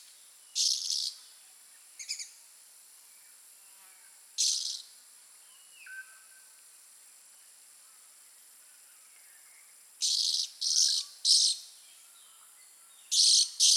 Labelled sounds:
Cardinal Lory (Pseudeos cardinalis)
- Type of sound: call